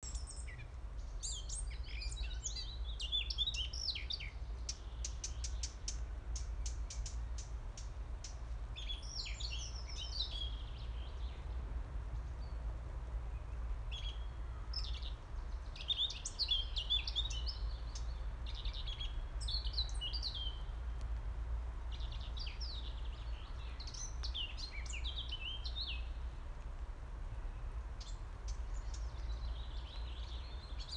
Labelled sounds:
Eurasian Blackcap (Sylvia atricapilla)
- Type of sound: song
- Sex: male
- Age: adult
- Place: Uppsala Akad Sjh ingång 6 (near Uppsala), Uppsala, Uppsala län, Sweden
- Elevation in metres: 10
- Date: 2020-05-04 11:55